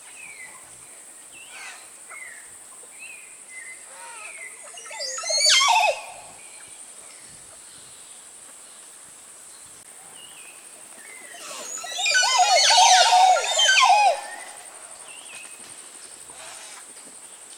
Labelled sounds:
Montezuma Oropendola (Psarocolius montezuma)
- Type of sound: call